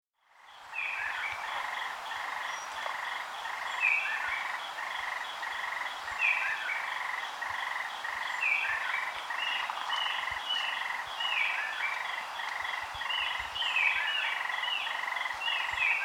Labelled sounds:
Tatama Tapaculo (Scytalopus alvarezlopezi)
- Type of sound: song
- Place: PN Tatamá, Montezuma trail near Pueblo Rico, Risaralda, Colombia
- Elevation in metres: 1600
- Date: 2010-01-01 16:40